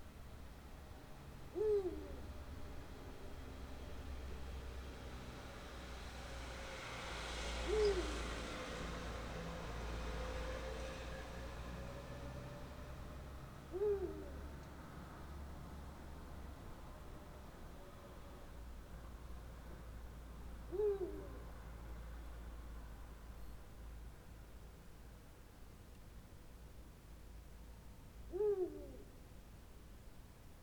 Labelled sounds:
Eurasian Eagle-Owl (Bubo bubo)
- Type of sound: song